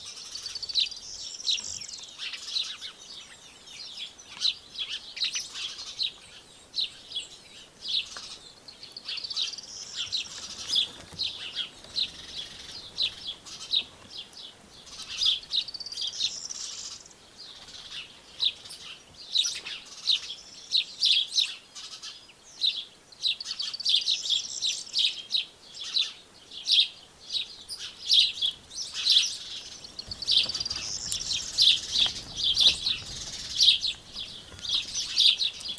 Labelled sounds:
House Sparrow (Passer domesticus)